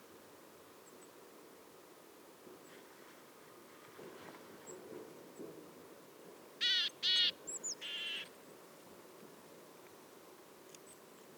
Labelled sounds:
Willow Tit (Poecile montanus)
- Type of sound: call